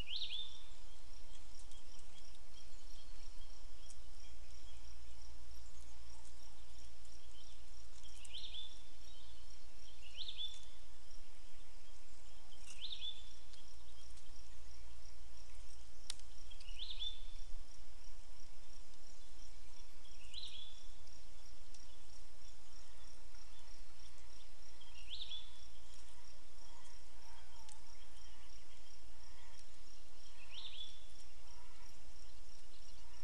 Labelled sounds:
Weebill (Smicrornis brevirostris)
- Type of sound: song